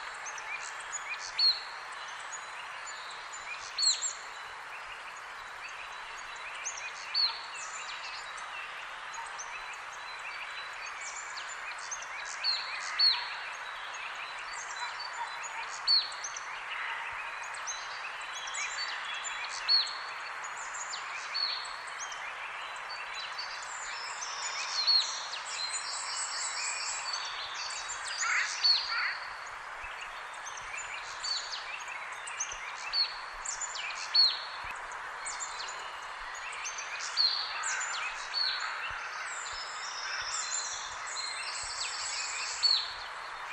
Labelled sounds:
Marsh Tit (Poecile palustris)